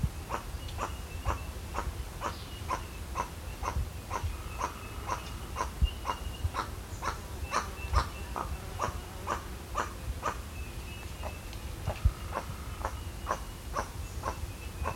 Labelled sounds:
White-throated Toucanet (Aulacorhynchus albivitta)
- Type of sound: song